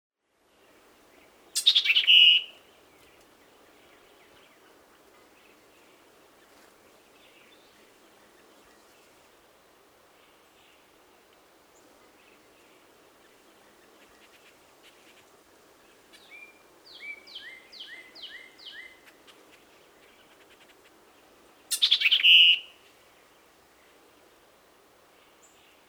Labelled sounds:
White-eyed Vireo (Vireo griseus)
- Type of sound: song
- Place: National Key Deer Refuge, No Name Key, Monroe Co., Florida, United States
- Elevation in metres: 0
- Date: 2014-07-05 10:14